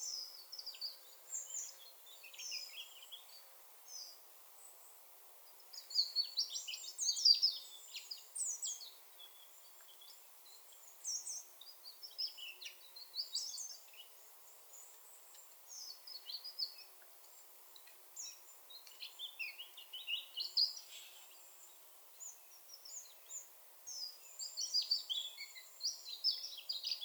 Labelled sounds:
Willow Warbler (Phylloscopus trochilus)
- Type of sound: song